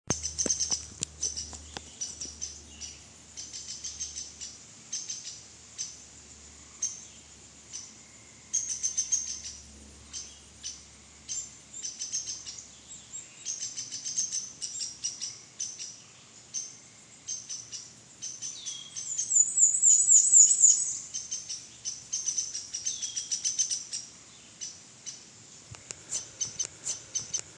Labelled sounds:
Downy Woodpecker (Dryobates pubescens)
- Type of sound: begging call, call, song
- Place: Millbury, Worcester, Massachusetts, United States
- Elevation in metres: 180
- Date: 2013-06-09 14:00
- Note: Natural vocalizations -Downy Woodpecker feeding nestlings still in the tree nest